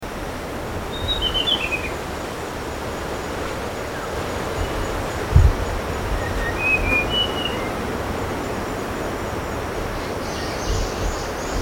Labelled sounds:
Mangrove Blue Flycatcher (Cyornis rufigastra)
- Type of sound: song
- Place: Camiguin Norte, Babuyan Islands, Philippines
- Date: 2004-01-05
- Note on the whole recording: bird in understorey singing